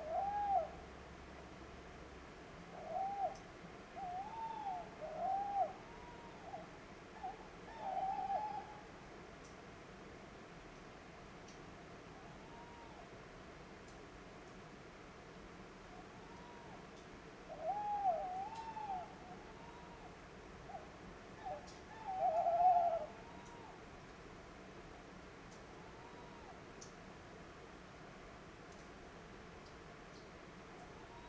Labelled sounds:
Tawny Owl (Strix aluco)
- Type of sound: song